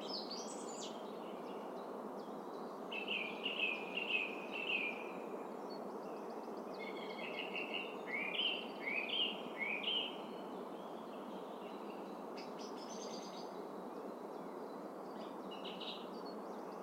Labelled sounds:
Song Thrush (Turdus philomelos)
- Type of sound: song